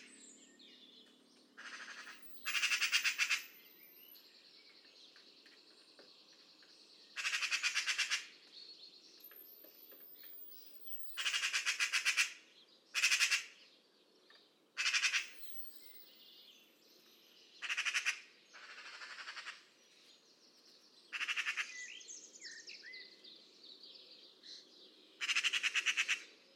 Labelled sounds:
Eurasian Magpie (Pica pica)
- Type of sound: alarm call